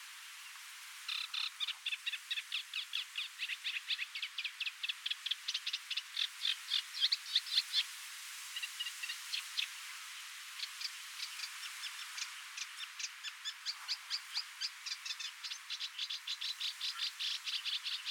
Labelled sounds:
Eurasian Reed Warbler (Acrocephalus scirpaceus)
- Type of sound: song
- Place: Fleury, Aude, Languedoc-Roussillon, France
- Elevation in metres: 0
- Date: 2015-05-25 07:00